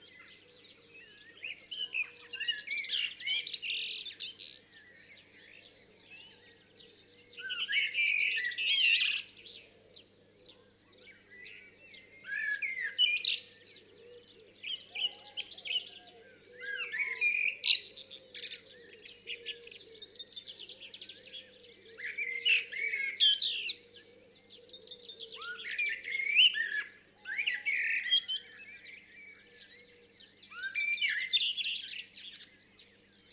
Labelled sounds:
Common Blackbird (Turdus merula)
- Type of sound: song